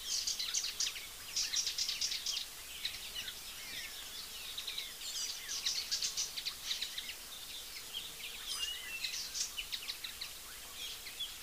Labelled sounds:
Common Linnet (Linaria cannabina)